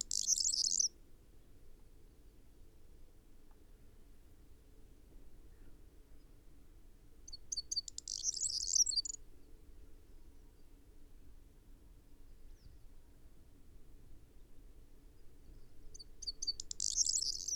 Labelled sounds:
Corn Bunting (Emberiza calandra)
- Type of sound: song